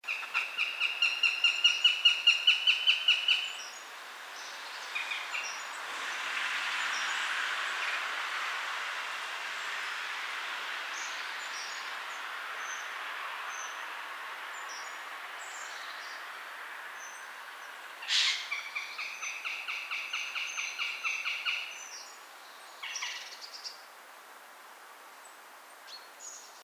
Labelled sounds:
Northern Goshawk (Accipiter gentilis)
- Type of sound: call
- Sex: female
- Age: adult
- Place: D, NW, LEV, Opladen. Imbacher Weg, Garten und Gartenbrachen, Germany
- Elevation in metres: 80
- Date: 2019-12-18 11:32